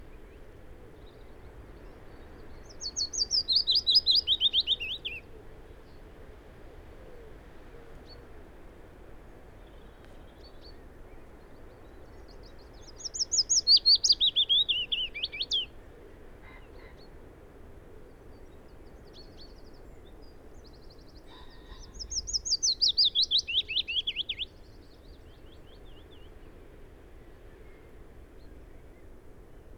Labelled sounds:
Willow Warbler (Phylloscopus trochilus)
- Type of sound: song
- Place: Ryedale District (near West Lutton), North Yorkshire, England, United Kingdom
- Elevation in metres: 100
- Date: 2016-04-27 06:54